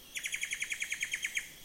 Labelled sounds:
Giant Antshrike (Batara cinerea)
- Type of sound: call
- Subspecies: cinerea
- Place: Alto de Bananeiras, Silva Jardim, Brazil
- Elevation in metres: 750
- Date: 2017-02-06 09:40